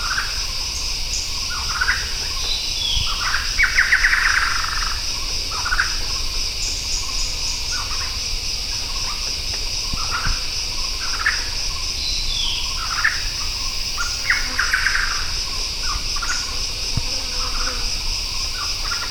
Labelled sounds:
Collared Babbler (Gampsorhynchus torquatus)
- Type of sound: call